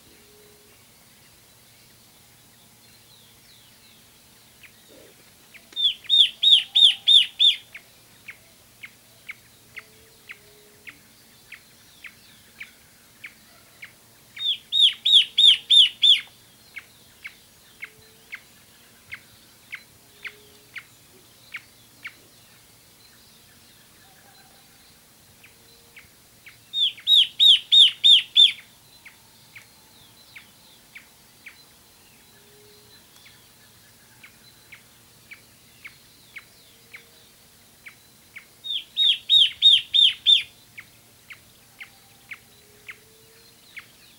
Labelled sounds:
Slender Antbird (Rhopornis ardesiacus)
- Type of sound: song